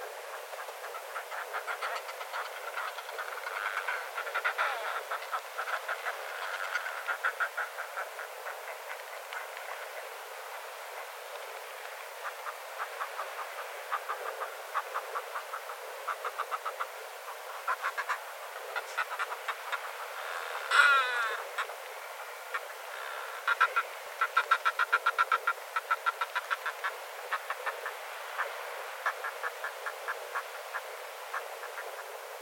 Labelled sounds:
Northern Fulmar (Fulmarus glacialis)
- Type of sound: call
- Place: Strathy, Highland, Scotland, United Kingdom
- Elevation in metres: 30
- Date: 2016-05-10 16:00
- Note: colonie